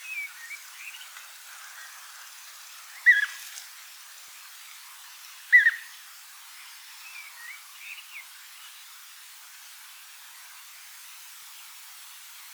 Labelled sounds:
European Bee-eater (Merops apiaster)
- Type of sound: call